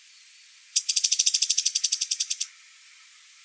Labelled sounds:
Cetti's Warbler (Cettia cetti)
- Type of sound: alarm call
- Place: Castiglione della Pescaia, Provincia di Grosseto, Toscana, Italy
- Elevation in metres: 0
- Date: 2013-12-10 16:30